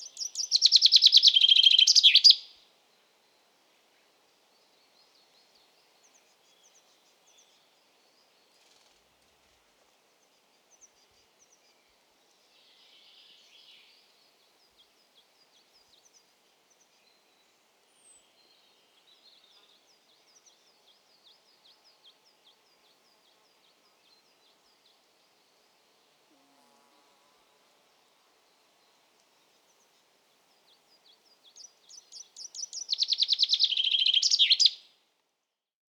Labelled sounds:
Common Chaffinch (Fringilla coelebs)
- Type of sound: song